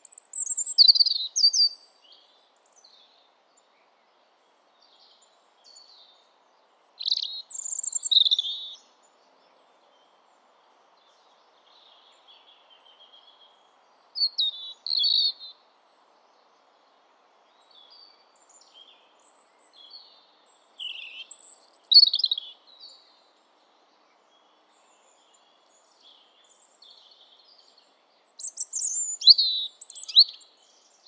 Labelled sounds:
European Robin (Erithacus rubecula)